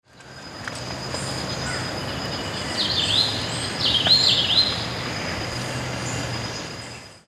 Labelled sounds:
Rufous-naped Greenlet (Pachysylvia semibrunnea)
- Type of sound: song
- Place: AM Ecuador Napo: 3 km NW Guagua Sumaco
- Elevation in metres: 1260
- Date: 1996-08-26